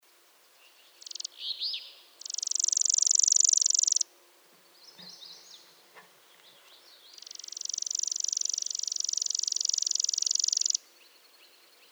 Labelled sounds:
Chipping Sparrow (Spizella passerina)
- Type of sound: song
- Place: Pipeline Mainline Road, Fort Nelson, British Columbia, Canada
- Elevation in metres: 300
- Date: 2014-06-17 08:32
- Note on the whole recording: singing from the top of a 20m spruce, about the tallest tree around; Individual No 2 recorded here